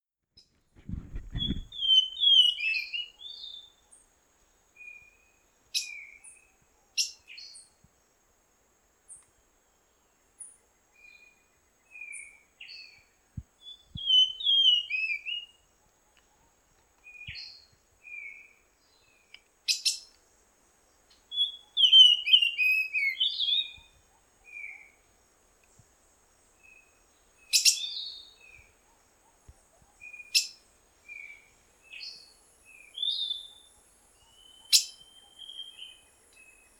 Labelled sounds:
Blue-black Grosbeak (Cyanoloxia cyanoides)
- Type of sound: call
- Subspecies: caerulescens
- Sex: male
- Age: adult
- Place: Esquipulas, Quepos. Puntarenas, Costa Rica
- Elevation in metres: 260
- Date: 2020-04-09 07:30
- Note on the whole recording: Male flushed as I walked into the forest